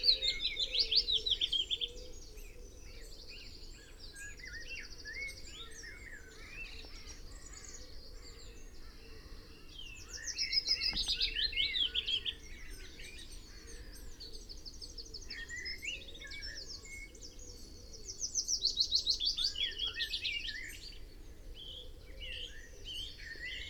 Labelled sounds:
Willow Warbler (Phylloscopus trochilus)
- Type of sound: song